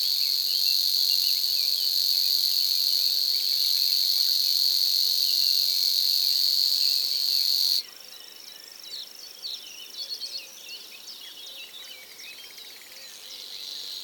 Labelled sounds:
Savi's Warbler (Locustella luscinioides)